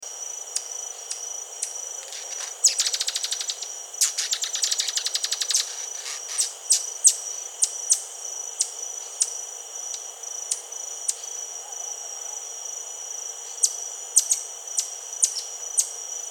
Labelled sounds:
Crimson Topaz (Topaza pella)
- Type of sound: call
- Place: Capuchinbird Road, Bolivar, Venezuela
- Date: 2007-01-02 16:20
- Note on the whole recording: from two female plumaged birds perched on the top of a tree